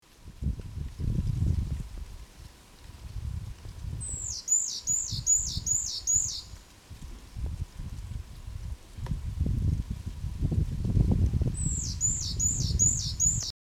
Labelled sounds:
Varied Tit (Sittiparus varius)
- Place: China Fenghuangshan, Liaoning, China
- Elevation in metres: 650
- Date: 2012-01-27